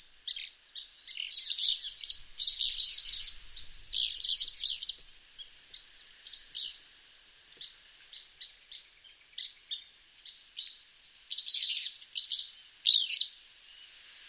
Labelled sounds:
Couch's Kingbird (Tyrannus couchii)
- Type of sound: song
- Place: General Bravo, Nuevo León, Mexico
- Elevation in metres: 260
- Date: 2017-07-18 19:30